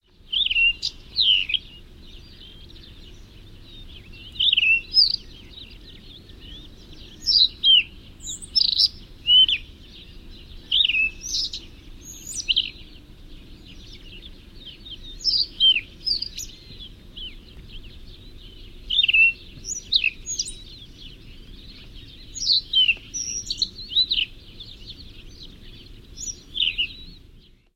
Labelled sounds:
Rufous-tailed Scrub Robin (Cercotrichas galactotes)
- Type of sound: call
- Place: Göksü delta, Turkey
- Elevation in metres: 0
- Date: 2007-05-22 07:00